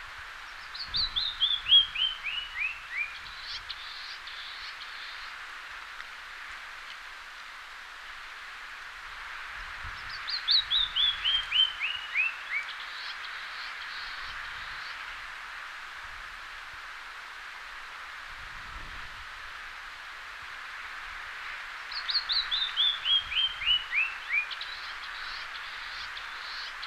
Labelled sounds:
Canyon Wren (Catherpes mexicanus)
- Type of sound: song